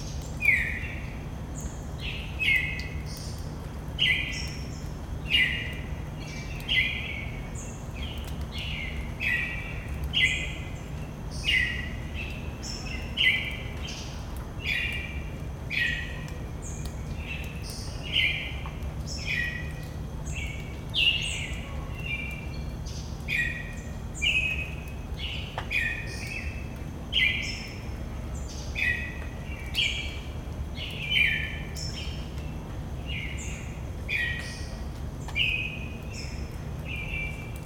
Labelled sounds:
Red-legged Thrush (Turdus plumbeus)
- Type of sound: song